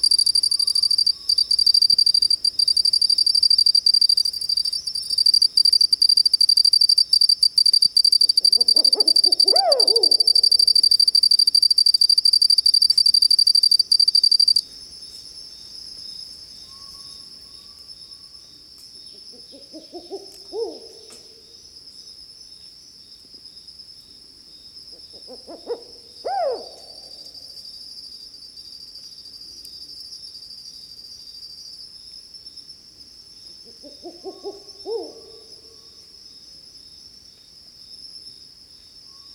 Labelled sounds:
Black-banded Owl (Strix huhula)
- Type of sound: song